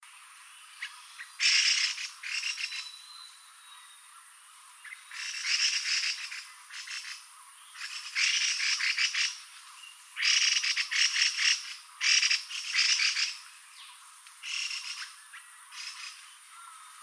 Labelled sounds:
Coral-billed Scimitar Babbler (Pomatorhinus ferruginosus)
- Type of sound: call
- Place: Mae Wong, Kumpangpet, Thailand
- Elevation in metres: 1300
- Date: 2015-02-14 11:00